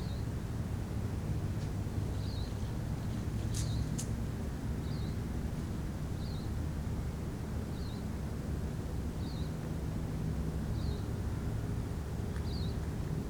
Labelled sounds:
Silvereye (Zosterops lateralis)
- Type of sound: nocturnal flight call